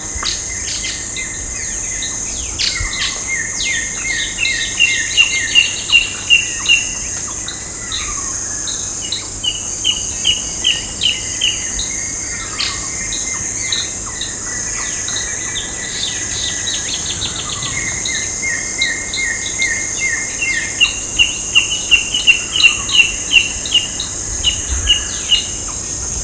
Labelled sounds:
Bamboo Antshrike (Cymbilaimus sanctaemariae)
- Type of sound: song
- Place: Pantiacolla Lodge, Manu, Madre de Dios, Peru
- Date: 2001-10-10
- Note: series of loudsongs by pair of birds. Habitat: Evergreen lowland forest, Bamboo/Chusquea. Ref: PC12B611